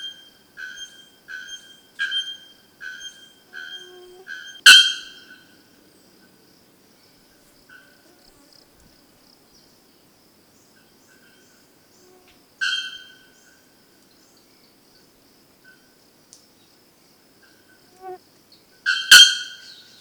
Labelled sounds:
Bare-throated Bellbird (Procnias nudicollis)